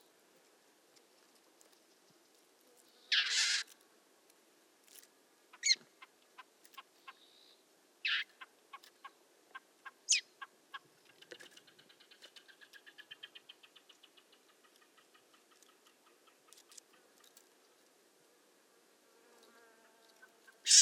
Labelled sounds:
Black-capped Gnatcatcher (Polioptila nigriceps)
- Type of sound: call
- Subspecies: restricta
- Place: Leslie Canyon National Wildlife Refuge, Cochise County, Arizona, United States
- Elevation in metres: 1400
- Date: 2020-10-06 08:05
- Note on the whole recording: soft tink calls, then progressively a soft rattle after 1:54 and a rasp after 2:00, typical mewing calls starting at 3:31; calls toward end, after around 8:05 a call that was more like Bewick's Wren; jit-jit-jit sort of call after 7:51 was an alarm note in response to a Sharp-shinned Hawk flying low overhead (not trying for the gnatcatcher); any audible wingbeats are from silent Ruby-crowned Kinglets foraging nearby; interesting call after 3:00, a chip, others at 5:57 and 6:37; interval altered at 8:05 and 9:15; the primary bird,which was very close, was eventually joined by a second bird, and when they were together they went quiet; very quiet little rasps after about 9:57 were as they got together